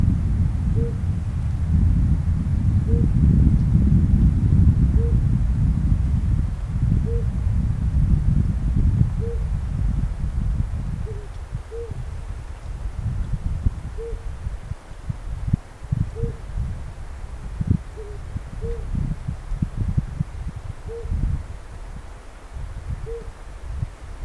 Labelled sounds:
Flammulated Owl (Psiloscops flammeolus)
- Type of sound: call
- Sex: male
- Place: Angeles Crest Highway mile 65.92, San Gabriel Mountains, Los Angeles County, California, United States
- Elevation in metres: 2200
- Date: 2019-05-28 21:52
- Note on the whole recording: Male hoots recorded at a range of about 40 meters on a north-facing slope. The bird was perched near the top of a Jeffrey pine. Conditions were moderately windy. Equipment: Sony PCM-M10 recorder and a Sennheiser ME67 microphone. Edits: trimmed